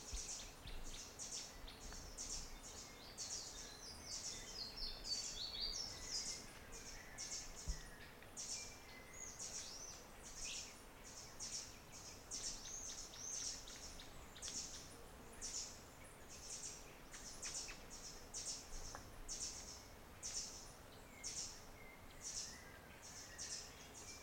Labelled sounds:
Lesser Violetear (Colibri cyanotus)
- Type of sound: song